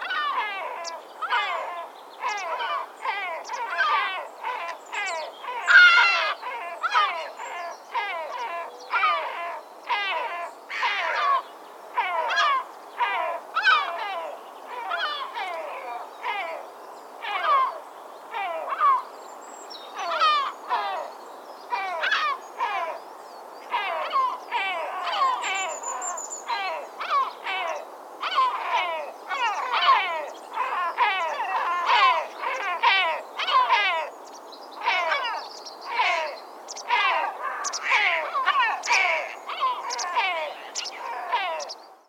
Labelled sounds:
Great Black-backed Gull (Larus marinus)
- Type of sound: call